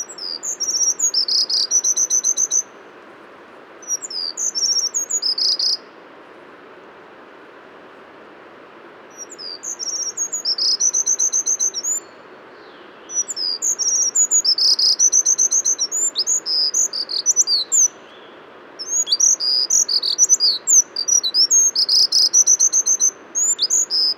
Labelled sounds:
Plumbeous Water Redstart (Phoenicurus fuliginosus)
- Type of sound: song